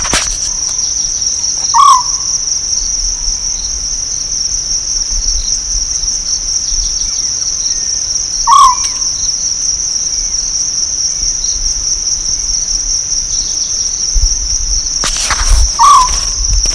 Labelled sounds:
African Scops Owl (Otus senegalensis)
- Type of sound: song
- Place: Near Lemala mpingo ridge lodge, Tarangire Np, Tanzania
- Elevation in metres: 1200
- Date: 2020-10-27
- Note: a far carrying whistle from an individual in acaciascrub heard at night